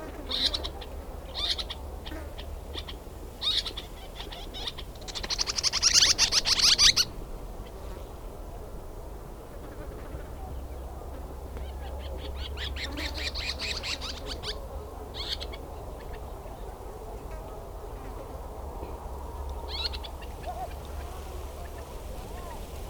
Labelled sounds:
Scissor-tailed Kite (Chelictinia riocourii)